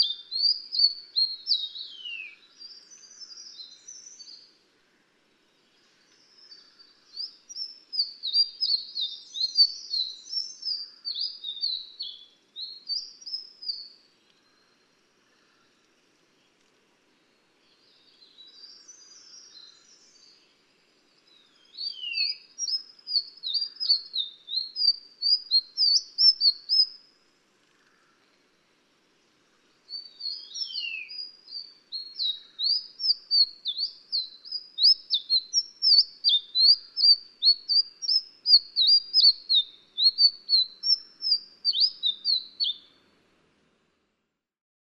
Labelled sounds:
Indigo Flycatcher (Eumyias indigo)
- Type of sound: song